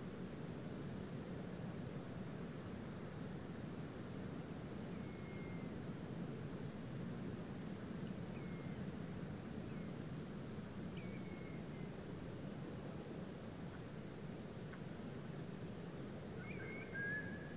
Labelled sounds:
Redwing (Turdus iliacus)
- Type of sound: nocturnal flight call